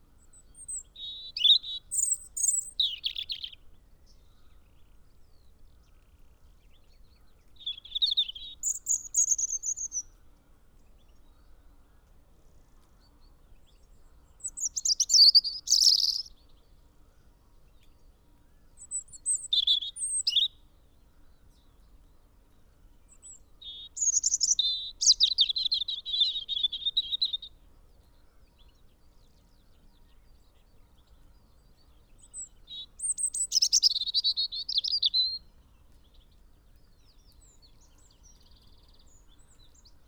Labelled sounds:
European Robin (Erithacus rubecula)
- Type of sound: song